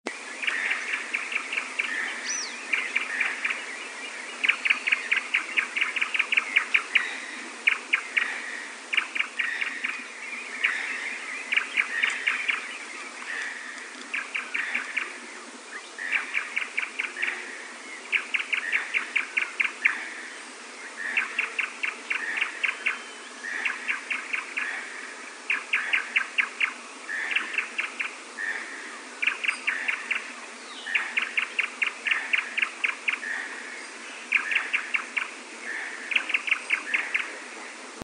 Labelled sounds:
Blue-backed Manakin (Chiroxiphia pareola)
- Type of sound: call
- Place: Fazenda Ouro Verde, Pium, Tocantins, Brazil
- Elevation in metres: 220
- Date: 2010-09-03 07:00